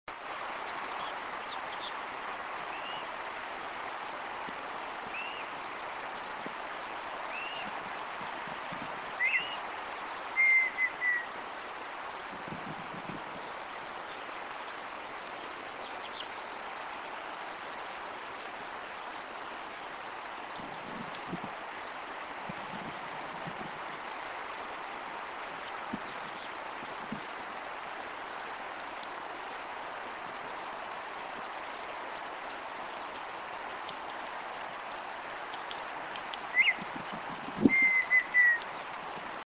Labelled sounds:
Red-winged Tinamou (Rhynchotus rufescens)
- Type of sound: Song
- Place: São Bento do Tocantins, Tocantins State, Brazil
- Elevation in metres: 230
- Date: 2007-02-19